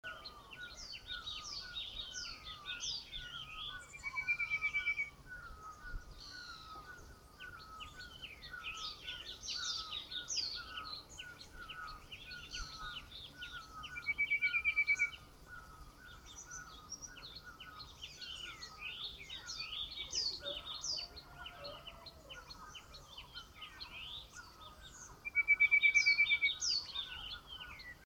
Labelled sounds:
Black-chinned Babbler (Cyanoderma pyrrhops)
- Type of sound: call, song
- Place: Shanti Stupa, Pokhara, Nepal
- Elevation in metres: 1200
- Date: 2017-04-09 07:44